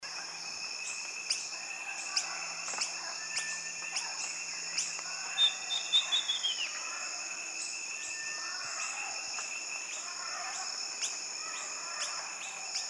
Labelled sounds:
Southern Chestnut-tailed Antbird (Sciaphylax hemimelaena)
- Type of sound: call, song
- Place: Rio Chandless, Parque Estadual Chandless, Manoel Urbano, Acre, Brazil
- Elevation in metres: 200
- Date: 2008-02-18 7:25